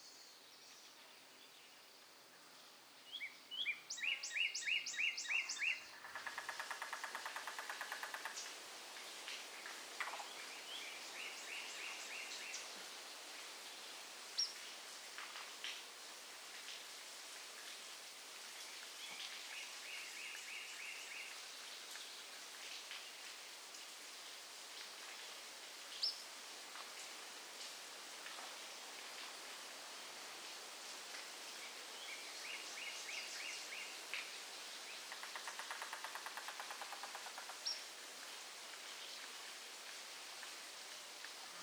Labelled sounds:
Yellow-billed Cuckoo (Coccyzus americanus)
- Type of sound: call